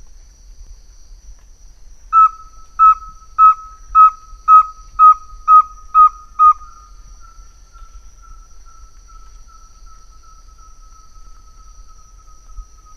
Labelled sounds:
Rusty-belted Tapaculo (Liosceles thoracicus)
- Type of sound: song